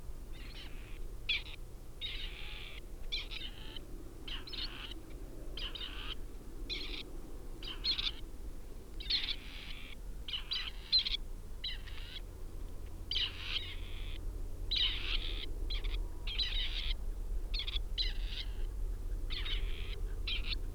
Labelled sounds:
Grey Partridge (Perdix perdix)
- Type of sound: call, flight call
- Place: Ryedale District (near Helperthorpe), North Yorkshire, England, United Kingdom
- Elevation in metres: 80
- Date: 2012-01-15 07:09